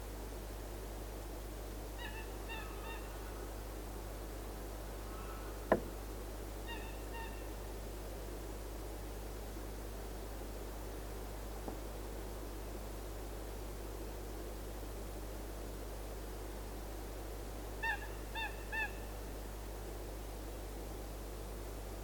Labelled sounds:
Eurasian Coot (Fulica atra)
- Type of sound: nocturnal flight call
- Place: Sääre, Torgu vald, Saaremaa, Estonia
- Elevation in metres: 10
- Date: 2021-04-15 23:00